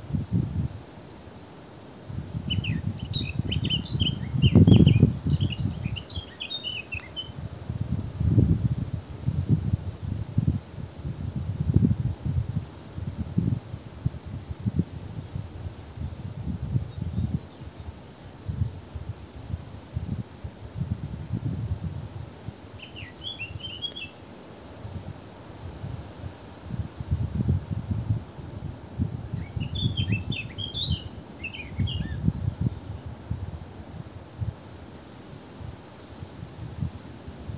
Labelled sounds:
Garden Warbler (Sylvia borin)
- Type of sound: song